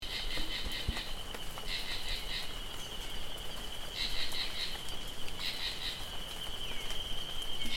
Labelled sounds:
Inca Jay (Cyanocorax yncas)
- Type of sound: song
- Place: Heliconia, Antioquia, Colombia
- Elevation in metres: 1900
- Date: 2017-06-28 08:00
- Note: I consider that is a different group because it was recorded more 150 meters from that group. I saw them in forest interior on canopy foraging. Recording distance was 10 meters